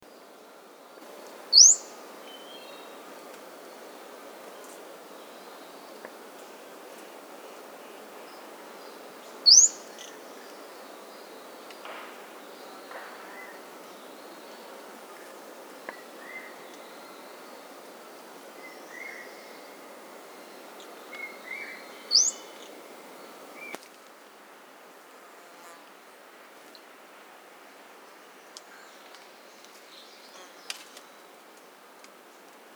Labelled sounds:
Grey-cheeked Warbler (Phylloscopus poliogenys)
- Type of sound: call
- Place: Mishmi, rd up to Muyudia c1500-1700m, Arunachal Pradesh, India
- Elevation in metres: 1700
- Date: 2013-04-09 15:14